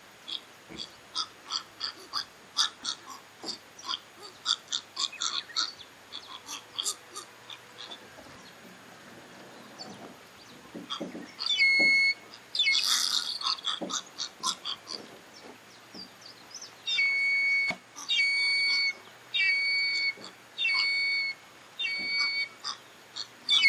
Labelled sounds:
Whistling Heron (Syrigma sibilatrix)
- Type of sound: call, duet, song
- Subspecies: sibilatrix
- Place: Taquaral de Goiás, Taquaral de Goiás, Goiás, Brazil
- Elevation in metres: 750
- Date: 2022-03-03 12:30